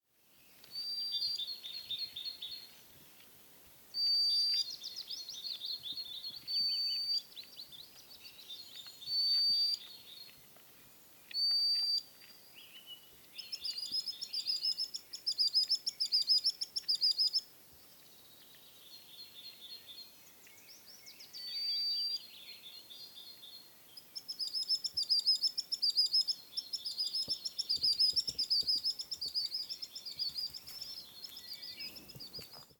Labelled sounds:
Common Sandpiper (Actitis hypoleucos)
- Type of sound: call, song
- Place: Myrdalsvann, Bergen, Vestland, Norway
- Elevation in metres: 70
- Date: 2021-05-06 07:00